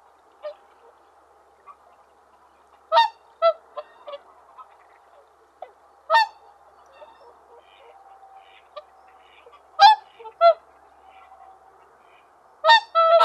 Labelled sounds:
Whooper Swan (Cygnus cygnus)
- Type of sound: call